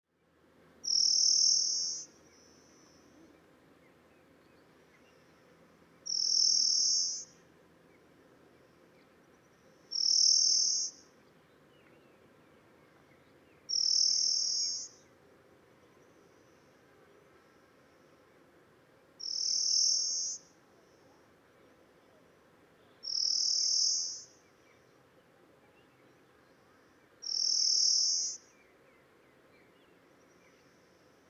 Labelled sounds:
Pale Rockfinch (Carpospiza brachydactyla)
- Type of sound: song
- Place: Geno protekted area, Iran
- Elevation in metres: 950
- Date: 2017-04-09 08:54